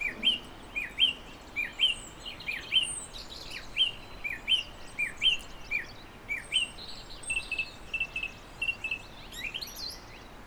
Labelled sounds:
Song Thrush (Turdus philomelos)
- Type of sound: song